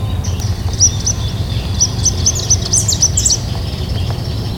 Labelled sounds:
Sooty Tyrannulet (Serpophaga nigricans)
- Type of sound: song
- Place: Victoria, Entre Ríos, Argentina
- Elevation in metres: 10
- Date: 2018-10-15 09:00